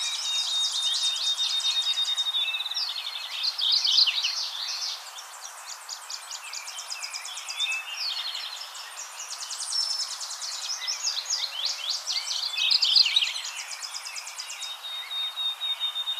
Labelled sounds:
Mourning Warbler (Geothlypis philadelphia)